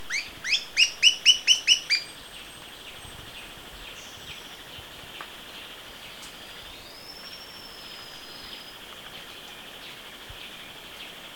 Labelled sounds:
Black-throated Tody-Tyrant (Hemitriccus granadensis)
- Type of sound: song
- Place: Antenna Road, Oxapampa, Pasco dept., Peru
- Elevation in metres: 2400
- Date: 2012-06-22 06:30